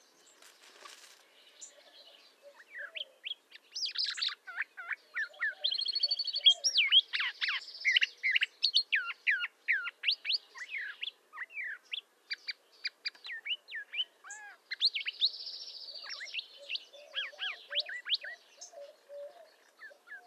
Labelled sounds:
Curve-billed Thrasher (Toxostoma curvirostre)